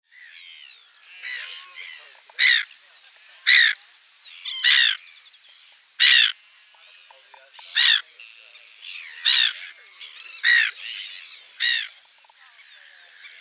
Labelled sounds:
Brown-hooded Gull (Chroicocephalus maculipennis)
- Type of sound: song
- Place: Porvenir, Magallanes, XII Region, Chile
- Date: 2005-11-15